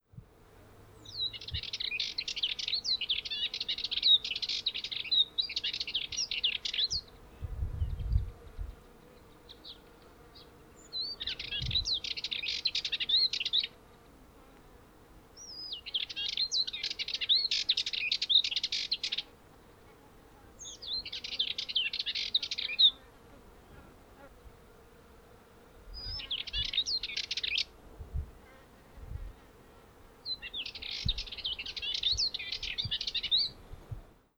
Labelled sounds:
Sardinian Warbler (Curruca melanocephala)
- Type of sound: song
- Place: Messinia, Peloponnese, Peloponnisos Dytiki Ellada ke Ionio, Greece
- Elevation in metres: 300
- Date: 2017-03-21 08:30